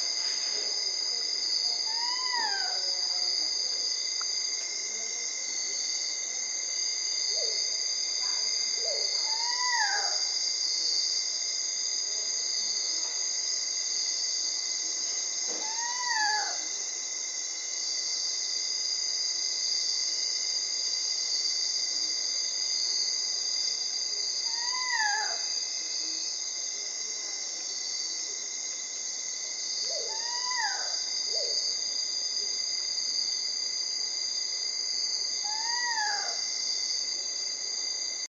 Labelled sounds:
Mottled Owl (Strix virgata)
- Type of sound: call